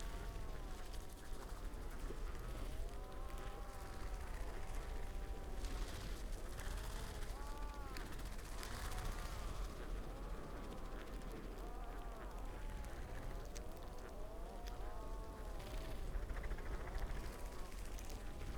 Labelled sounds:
Atlantic Puffin (Fratercula arctica)
- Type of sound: call